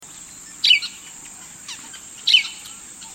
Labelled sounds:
Southern Grey-headed Sparrow (Passer diffusus)
- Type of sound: call
- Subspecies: diffusus
- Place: Okaukuejo, Namibia
- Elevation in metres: 1100
- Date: 2009-11-16 6:58